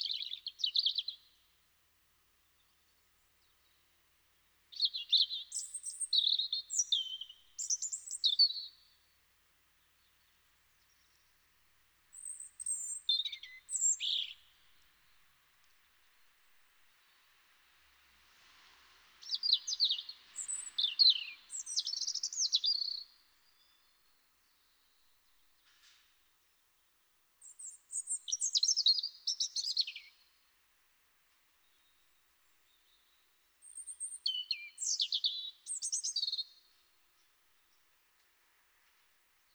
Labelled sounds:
European Robin (Erithacus rubecula)